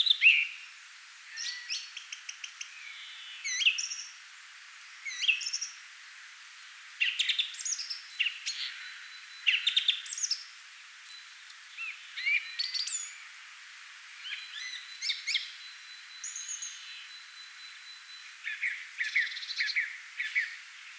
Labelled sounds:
Song Thrush (Turdus philomelos)
- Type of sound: song